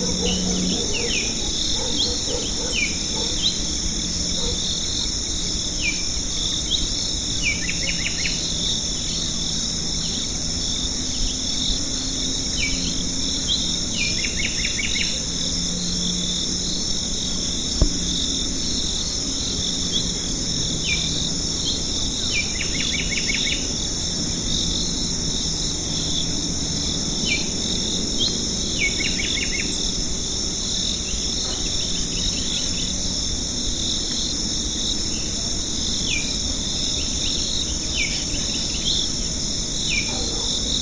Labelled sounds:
Black-striped Sparrow (Arremonops conirostris)
- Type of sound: song